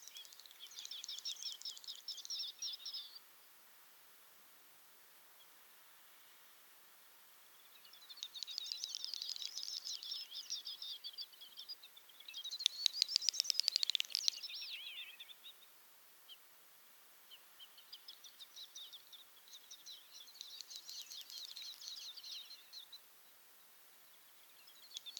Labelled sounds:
Great Snipe (Gallinago media)
- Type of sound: song